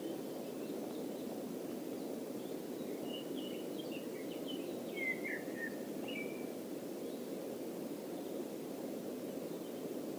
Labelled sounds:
Common Blackbird (Turdus merula)
- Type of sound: song